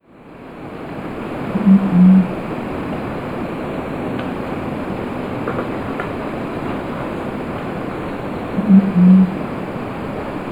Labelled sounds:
White-bellied Imperial Pigeon (Ducula forsteni)
- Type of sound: song
- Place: Gunung Ambang, Sulawesi, Indonesia
- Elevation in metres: 1330
- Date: 2023-07-27 16:30